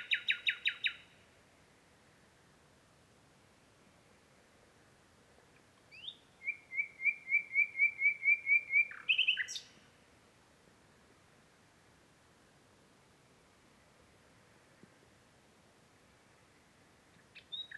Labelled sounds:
Common Nightingale (Luscinia megarhynchos)
- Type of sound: song